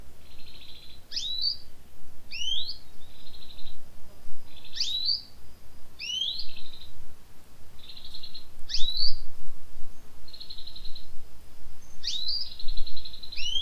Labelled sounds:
Ochre-cheeked Spinetail (Synallaxis scutata)
- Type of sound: call, song
- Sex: female, male
- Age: adult
- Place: Goiânia, Goiás, Fazenda Lageado, Brazil
- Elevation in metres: 900
- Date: 2021-07-01 11:15